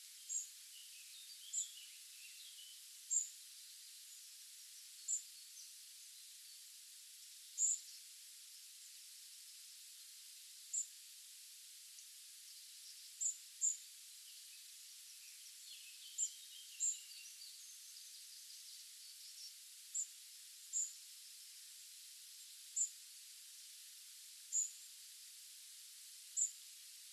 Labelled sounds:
Eurasian Wren (Troglodytes troglodytes)
- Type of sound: begging call